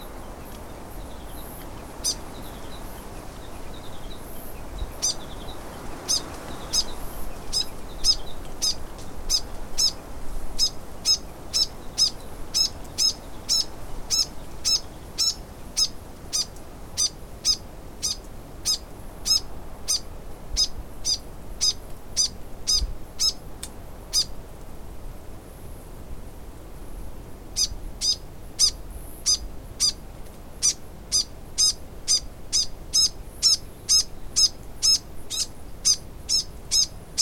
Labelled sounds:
New Zealand Fantail (Rhipidura fuliginosa)
- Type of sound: call
- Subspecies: penita
- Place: Chatham Islands, New Zealand
- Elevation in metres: 200
- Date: 2016-04-01 11:15
- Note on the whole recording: An unusually vocal bird calling constantly for no obvious reason